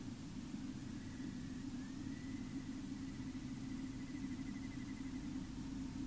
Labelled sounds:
Eurasian Whimbrel (Numenius phaeopus)
- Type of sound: nocturnal flight call
- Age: adult
- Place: Ireland (near Waterford), Kilkenny, County Kilkenny, Ireland
- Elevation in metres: 40
- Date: 2020-05-09 23:38
- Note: Protracted call from a single bird